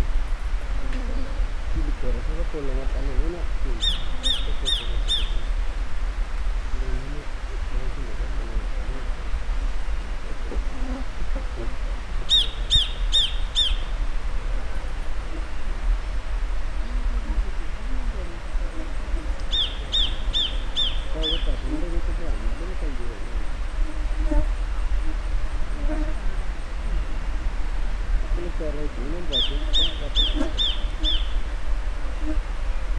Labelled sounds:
Melanesian Kingfisher (Todiramphus tristrami)
- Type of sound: song